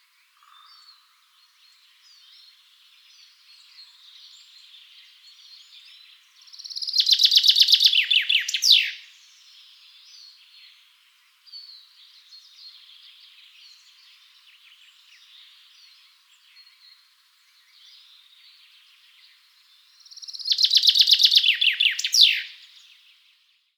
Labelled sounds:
Common Chaffinch (Fringilla coelebs)
- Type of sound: song